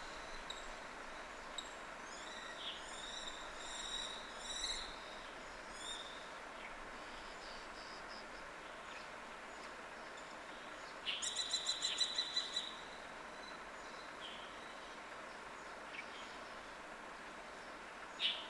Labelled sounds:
Common Kestrel (Falco tinnunculus)
- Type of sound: call